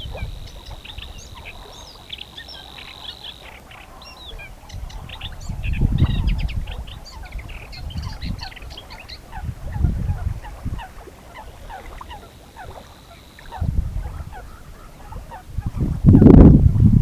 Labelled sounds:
Moustached Warbler (Acrocephalus melanopogon)
- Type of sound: song
- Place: Priyutnenskiy rayon, Respublika Kalmykiya, Russian Federation
- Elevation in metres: 10
- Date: 2017-04-13 09:00